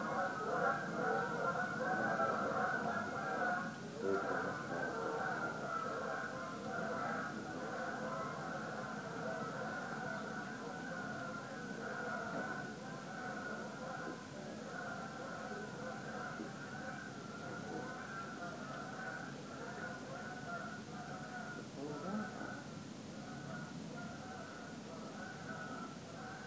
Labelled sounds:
Canada Goose (Branta canadensis)